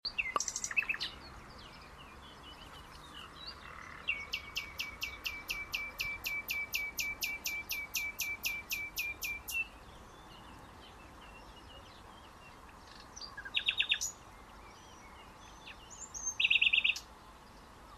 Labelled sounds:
Common Nightingale (Luscinia megarhynchos)
- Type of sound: song
- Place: Sítio de Cabanas, São Vicente, Braga, Braga, Portugal
- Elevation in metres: 150
- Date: 2017-06-16 10:39